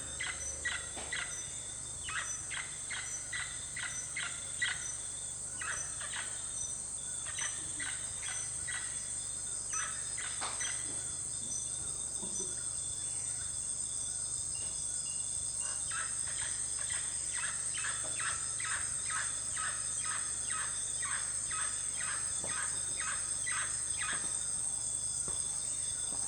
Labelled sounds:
Northern Mealy Amazon (Amazona guatemalae)
- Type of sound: call